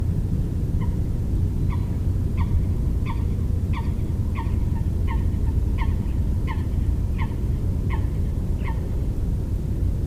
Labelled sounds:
Eurasian Coot (Fulica atra)
- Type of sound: call
- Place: 's-Gravenzande, Westland, Zuid-Holland, Netherlands
- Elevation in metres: 0
- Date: 2021-06-14 09:01